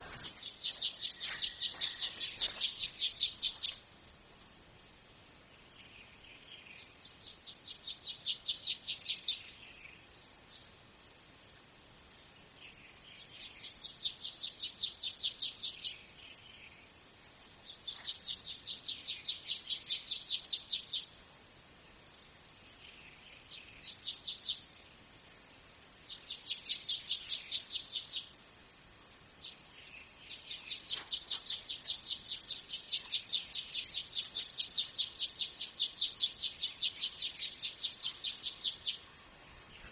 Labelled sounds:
Black-eared Shrike-babbler (Pteruthius melanotis)
- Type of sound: song
- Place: Fraser's Hill, Pahang, Malaysia
- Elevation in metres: 1200
- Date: 2015-03-15 18:30